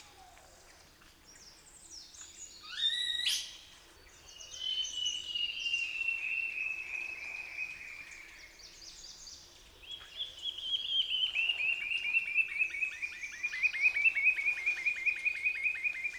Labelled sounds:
Strong-billed Woodcreeper (Xiphocolaptes promeropirhynchus)